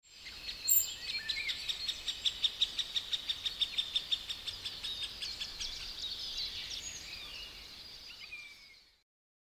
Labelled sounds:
Middle Spotted Woodpecker (Dendrocoptes medius)
- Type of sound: call
- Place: Gmina Iłowo-Osada (near Iłowo-Osada), działdowski, warmińsko-mazurskie, Poland
- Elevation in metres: 140
- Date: 2017-04-08 10:00